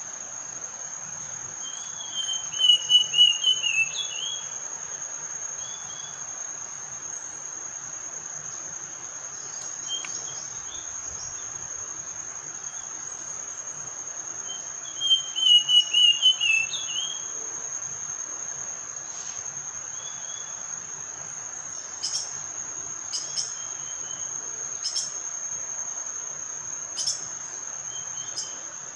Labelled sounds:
Blue-black Grosbeak (Cyanoloxia cyanoides)